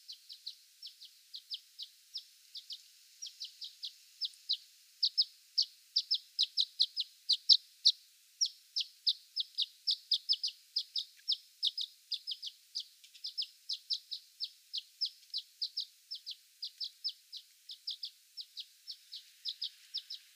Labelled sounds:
Violet-green Swallow (Tachycineta thalassina)
- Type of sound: flight dawn song